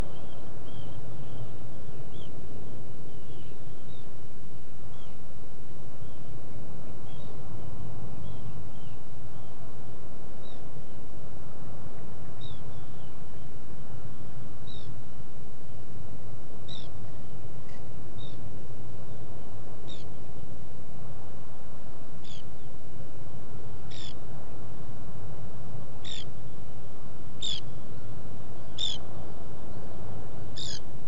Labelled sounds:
Arctic Tern (Sterna paradisaea)
- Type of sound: flight call
- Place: Carne, Wexford, County Wexford, Ireland
- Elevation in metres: 0
- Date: 2022-07-18 07:30